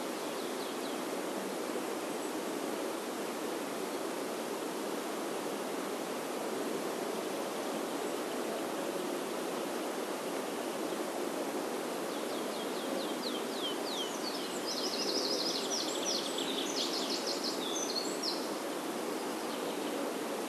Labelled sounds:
Common Cuckoo (Cuculus canorus)
- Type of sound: trillern